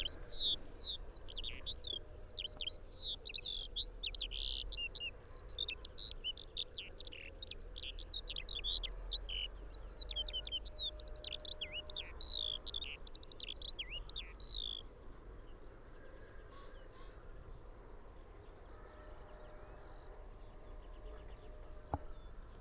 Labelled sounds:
Eurasian Skylark (Alauda arvensis)
- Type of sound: song
- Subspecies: arvensis
- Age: adult
- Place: Ryedale District (near West Lutton), North Yorkshire, England, United Kingdom
- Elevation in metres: 90
- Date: 2022-03-24 06:33